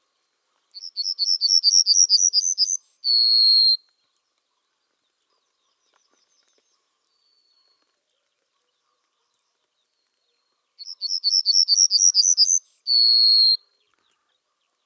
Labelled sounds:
Pine Bunting (Emberiza leucocephalos)
- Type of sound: song
- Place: Kabansky District, Buryatiya Republits, Russian Federation
- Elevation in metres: 460
- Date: 2019-06-22 05:00